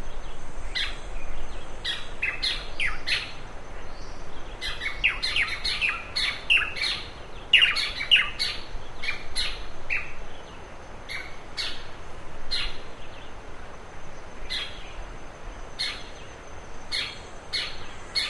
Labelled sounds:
Blue Manakin (Chiroxiphia caudata)
- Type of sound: call